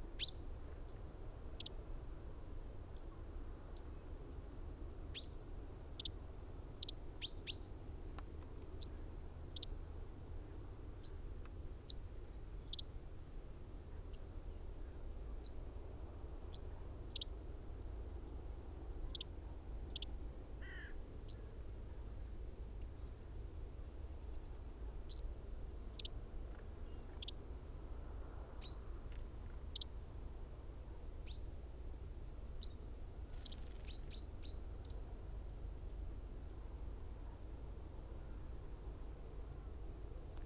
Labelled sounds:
Common Chaffinch (Fringilla coelebs)
- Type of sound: call